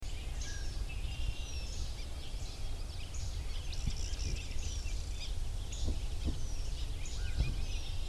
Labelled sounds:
Red-winged Blackbird (Agelaius phoeniceus)
- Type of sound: call
- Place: Wood Buffalo (near Fort McMurray), Division No. 16, Alberta, Canada
- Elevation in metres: 260
- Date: 2013-06-01 06:00